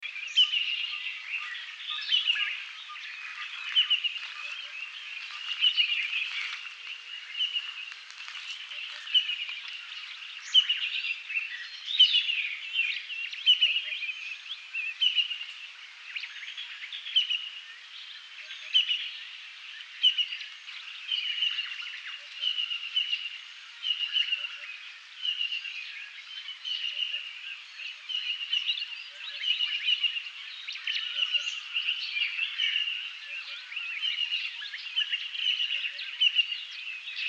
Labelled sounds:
Brown-hooded Kingfisher (Halcyon albiventris)
- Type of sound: song
- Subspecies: vociferans
- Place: Bonamanzi Game Park, KwaZulu-Natal, South Africa
- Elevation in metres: 70
- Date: 2019-11-08 05:37